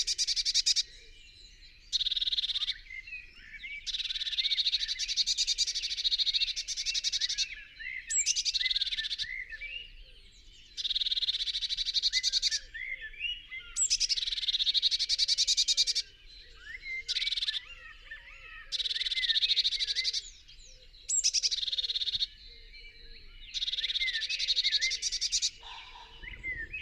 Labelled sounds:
Eurasian Blue Tit (Cyanistes caeruleus)